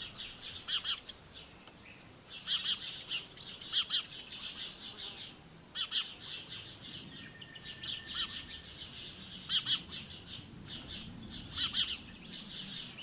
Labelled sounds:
House Sparrow (Passer domesticus)